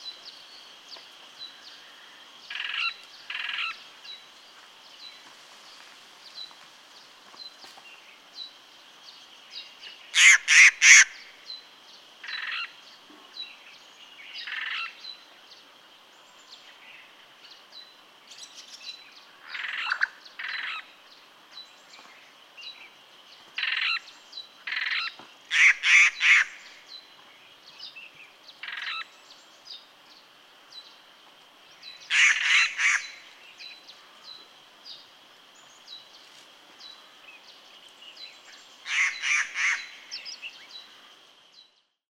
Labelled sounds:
Grey Treepie (Dendrocitta formosae)
- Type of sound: call